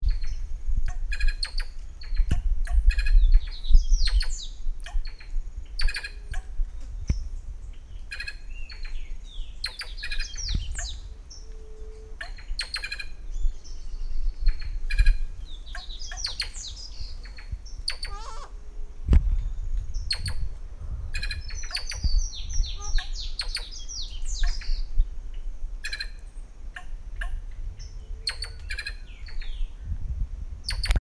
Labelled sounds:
White-naped Jay (Cyanocorax cyanopogon)
- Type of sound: song
- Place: Israelândia, Israelândia, Goiás, Brazil
- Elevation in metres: 420
- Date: 2016-02-27 08:51
- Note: In semideciduous forest atop Pesque Pague Projeto Pirarucu